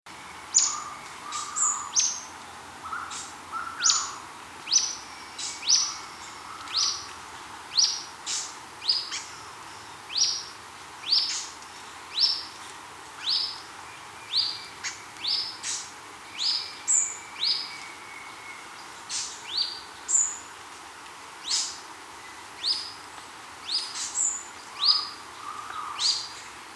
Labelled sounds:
Olivaceous Woodcreeper (Sittasomus griseicapillus)
- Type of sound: call
- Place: Estrada da Graciosa, Paraná state, Brazil
- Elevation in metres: 900
- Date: 2002-07-03 7:38